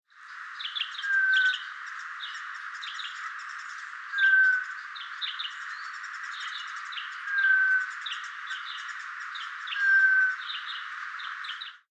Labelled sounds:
Golden-browed Chlorophonia (Chlorophonia callophrys)
- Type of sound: call
- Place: Providencia road, Cerro de la Muerte, San José, Costa Rica
- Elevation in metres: 2700
- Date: 2010-03-18 16:00
- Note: (Background: Long-tailed Silky Flycatcher)